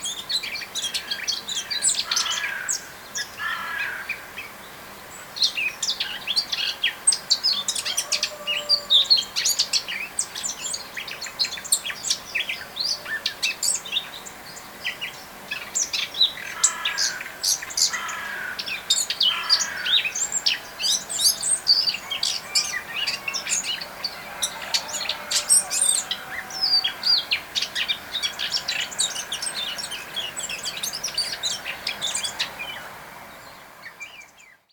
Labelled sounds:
Eurasian Blackcap (Sylvia atricapilla)